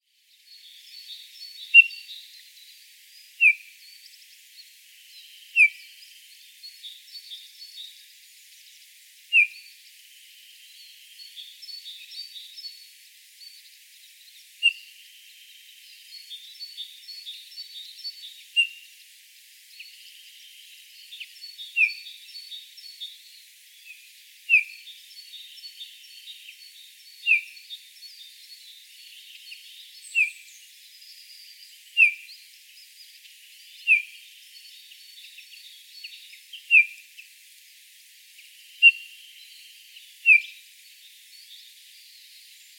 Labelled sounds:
Eurasian Bullfinch (Pyrrhula pyrrhula)
- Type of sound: call, song
- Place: Gieselautal, Wennbuettel, Dithmarschen, Schleswig-Holstein, Germany
- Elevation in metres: 30
- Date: 2012-03-15
- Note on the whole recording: at the rim of mixed forest with young spruces. Calls changes to a song